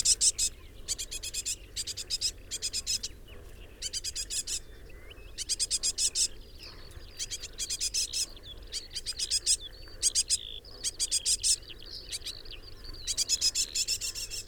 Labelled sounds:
Great Tit (Parus major)